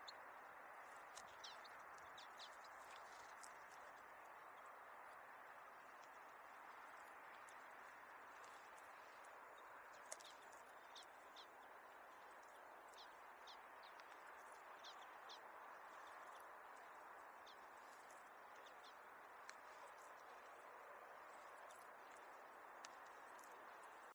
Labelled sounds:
Common Waxbill (Estrilda astrild)
- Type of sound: call